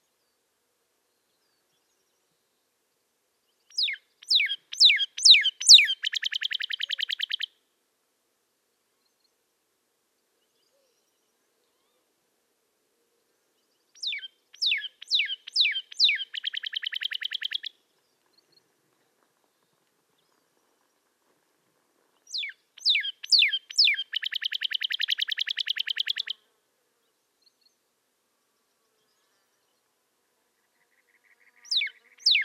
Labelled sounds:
Northern Cardinal (Cardinalis cardinalis)
- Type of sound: song